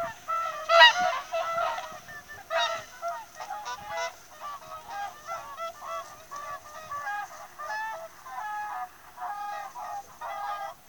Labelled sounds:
Whooper Swan (Cygnus cygnus)
- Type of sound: flight call